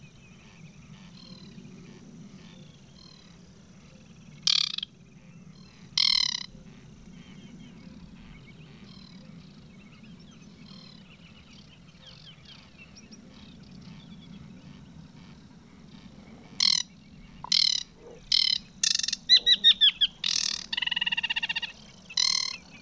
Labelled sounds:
Aquatic Warbler (Acrocephalus paludicola)
- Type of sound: song